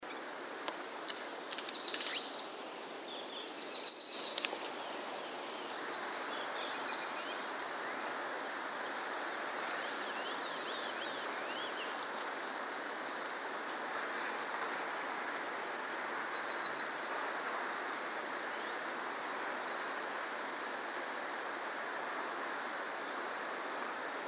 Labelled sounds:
Great-tailed Grackle (Quiscalus mexicanus)
- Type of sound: song
- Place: Brownsville, TX, United States
- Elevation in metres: 5
- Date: 1988-02-15
- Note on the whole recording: Natural vocalizations from one of several males in suburban parkinglot edge